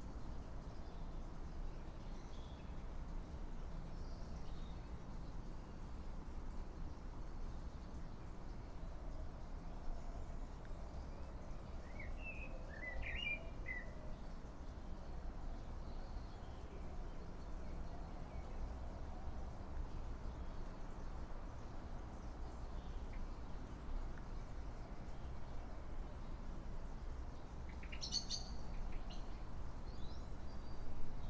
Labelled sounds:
Common Blackbird (Turdus merula)